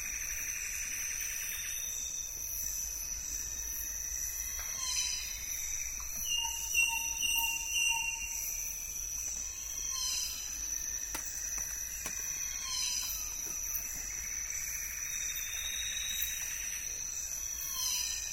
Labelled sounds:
Spangled Drongo (Dicrurus bracteatus)
- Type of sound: call